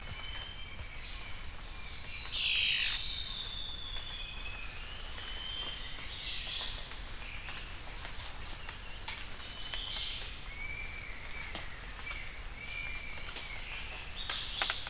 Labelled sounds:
Black-spotted Bare-eye (Phlegopsis nigromaculata)
- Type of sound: call, song
- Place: Rio Cristalino Jungle Lodge, Mato Grosso, Brazil
- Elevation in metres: 200
- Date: 2005-07-26 09:00